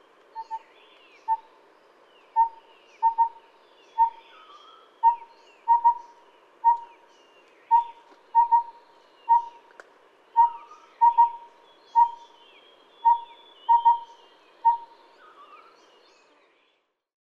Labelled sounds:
Collared Owlet (Taenioptynx brodiei)
- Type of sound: song